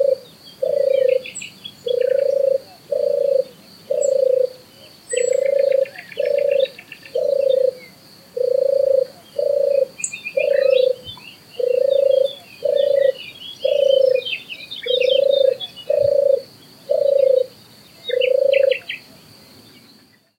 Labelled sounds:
European Turtle Dove (Streptopelia turtur)
- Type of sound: song